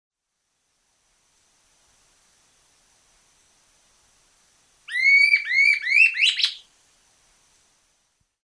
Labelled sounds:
Red-billed Scythebill (Campylorhamphus trochilirostris)
- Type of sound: song
- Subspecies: hellmayri
- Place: Reserva El Bagual, Formosa, Argentina